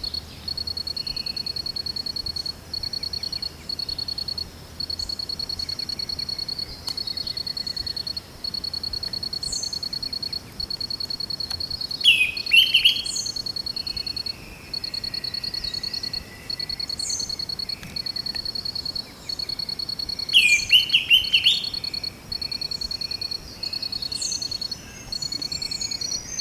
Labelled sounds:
Greenish Schiffornis (Schiffornis virescens)
- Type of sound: song